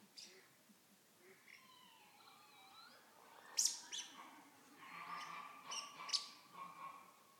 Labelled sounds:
Eurasian Woodcock (Scolopax rusticola)
- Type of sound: flight call
- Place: Gmina Urszulin (near Wólka Wytycka), Włodawa County, Lublin Voivodeship, Poland
- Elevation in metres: 170
- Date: 2024-03-20 18:30